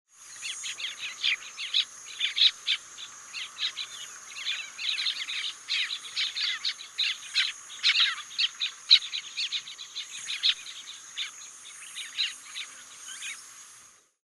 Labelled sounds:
Red-headed Finch (Amadina erythrocephala)
- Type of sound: call
- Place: Etosha National Park, Namibia
- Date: 2016-11-13 15:00